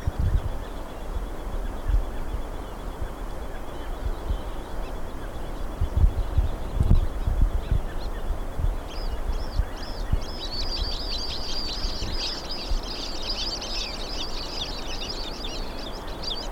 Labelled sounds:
White-collared Swift (Streptoprocne zonaris)